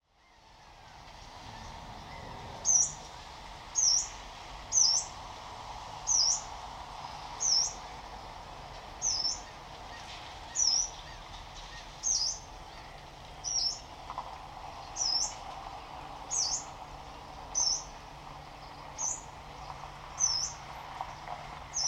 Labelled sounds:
Yellow-browed Warbler (Phylloscopus inornatus)
- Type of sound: call
- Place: Ottenby, Öland, Sweden
- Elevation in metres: 0
- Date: 2023-09-13 12:00